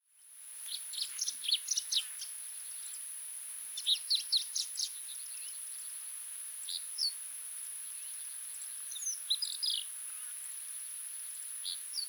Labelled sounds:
Horsfield's Bush Lark (Mirafra javanica)
- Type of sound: song
- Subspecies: williamsoni
- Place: That Luang lake & fields, Vientiane Prefecture, Laos
- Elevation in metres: 170
- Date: 2022-05-10 07:00